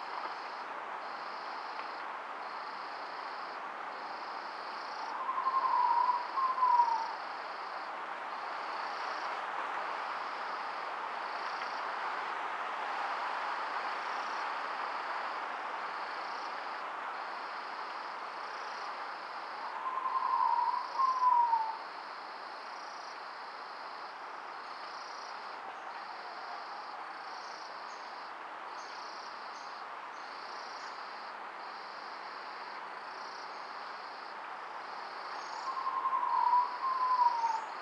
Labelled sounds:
Philippine Pitta (Erythropitta erythrogaster)
- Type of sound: song